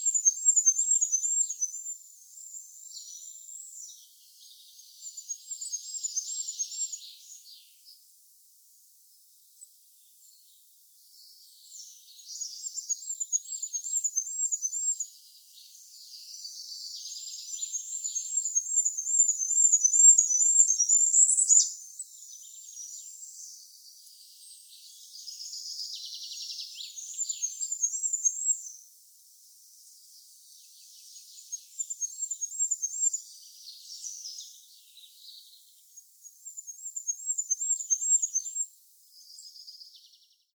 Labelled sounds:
Goldcrest (Regulus regulus)
- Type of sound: song